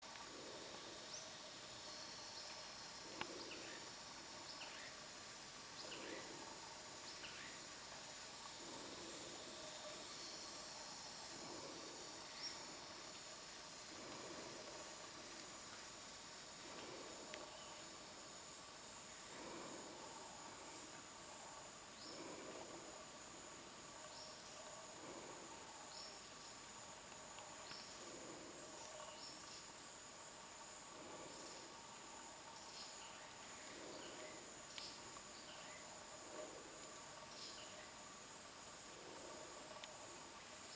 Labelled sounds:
Blue-crowned Manakin (Lepidothrix coronata)
- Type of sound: song
- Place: San José de Payamino, Loreto, Orellana, Ecuador
- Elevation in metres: 300
- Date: 2019-02-17 10:00
- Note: Secondary Forest (sorry for duplicate)